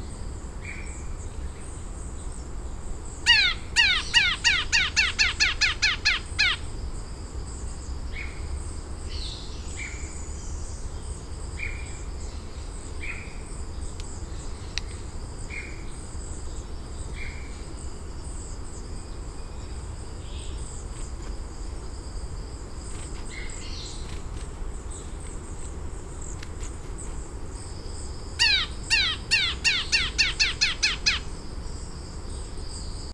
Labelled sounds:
Grey-hooded Flycatcher (Mionectes rufiventris)
- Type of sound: song